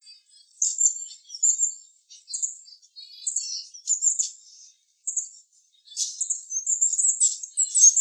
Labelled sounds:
Pygmy Hanging Parrot (Loriculus exilis)
- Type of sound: call
- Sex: female, male
- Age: adult
- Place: Lasalimu, Kabupaten Buton, Sulawesi Tenggara, Indonesia
- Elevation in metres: 40
- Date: 2018-07-06 11:00
- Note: A duetting pair on what seemed to be a nesting location. High pass filter, noise reduction